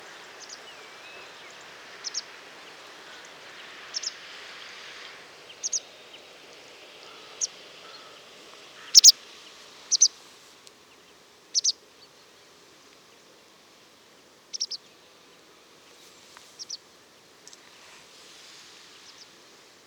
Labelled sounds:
White Wagtail (Motacilla alba)
- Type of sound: flight call
- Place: Lège-Cap-Ferret, Gironde, Nouvelle-Aquitaine, France
- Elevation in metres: 10
- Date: 2019-10-22 09:00